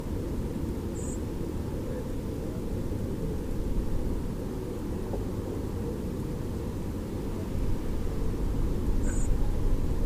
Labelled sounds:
Common Blackbird (Turdus merula)
- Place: Roosendaal, Roosendaal, Noord-Brabant, Netherlands
- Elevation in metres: 10
- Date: 2020-09-12 12:57